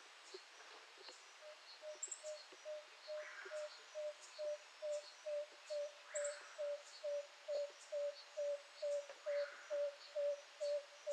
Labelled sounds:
Tawny-bellied Screech Owl (Megascops watsonii)
- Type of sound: song